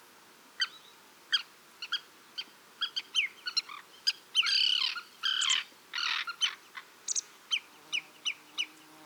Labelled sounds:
Common Tern (Sterna hirundo)
- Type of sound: call
- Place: Yakutsk, Gorod Yakutsk, Sakha (Yakutiya) Republits, Russian Federation
- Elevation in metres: 120
- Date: 2017-07-02 13:30
- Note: Recording modified with high pass filter (1400Hz, 6dB) with Audacity